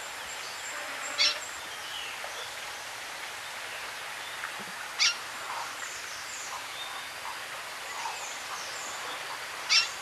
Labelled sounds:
Crimson-fronted Cardinal (Paroaria baeri)
- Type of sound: call